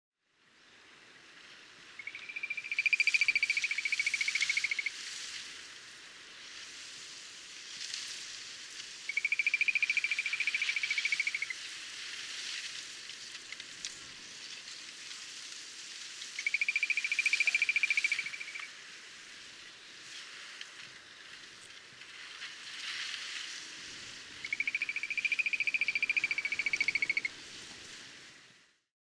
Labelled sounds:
Olive-crowned Crescentchest (Melanopareia maximiliani)
- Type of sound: song
- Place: Pampa de Achala, Córdoba, Argentina
- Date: 2013-10-26 12:00